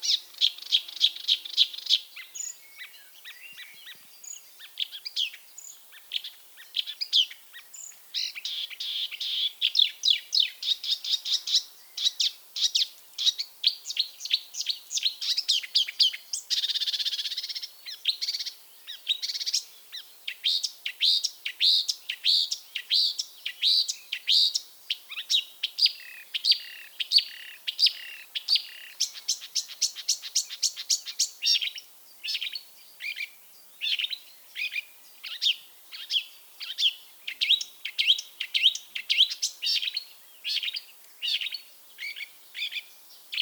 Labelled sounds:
Marsh Warbler (Acrocephalus palustris)